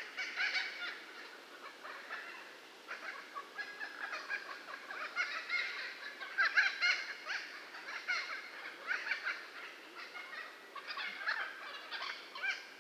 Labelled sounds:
Thick-billed Parrot (Rhynchopsitta pachyrhyncha)
- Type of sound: call